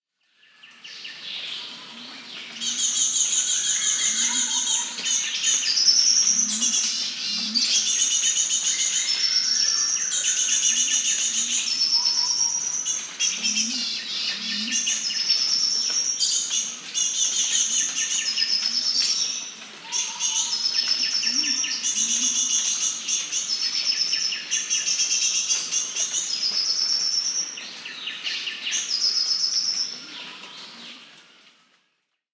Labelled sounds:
White-bellied Erpornis (Erpornis zantholeuca)
- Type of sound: song
- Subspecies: zantholeuca
- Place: Thi Nuey Station, Thung Yai Naresuan Wildlife Sanctuary, Thailand
- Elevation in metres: 800
- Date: 2017-12-08 08:30